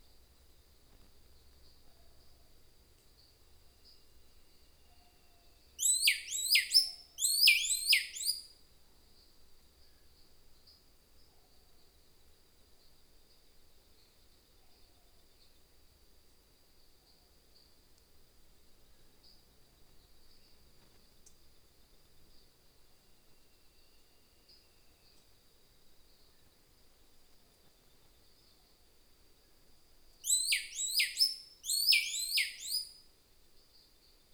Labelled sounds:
Cinnamon-vented Piha (Lipaugus lanioides)
- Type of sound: song